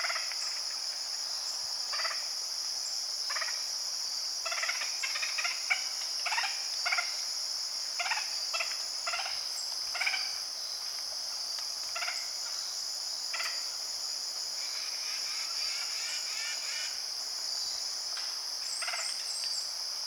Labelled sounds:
Red-headed Woodpecker (Melanerpes erythrocephalus)
- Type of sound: call